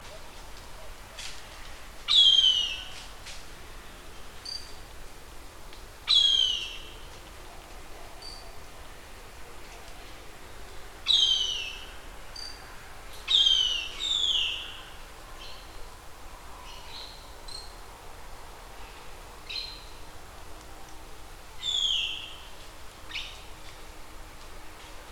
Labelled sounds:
White-browed Hawk (Leucopternis kuhli)
- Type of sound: call
- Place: Alta Floresta area, Mato Grosso, Brazil
- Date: 2005-07-27 07:00
- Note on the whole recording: ID certainty 100%. (Archiv. tape 376 side A track 29 seq. A)